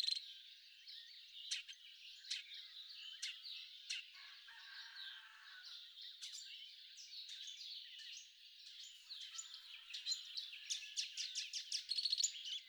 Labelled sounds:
White-throated Towhee (Melozone albicollis)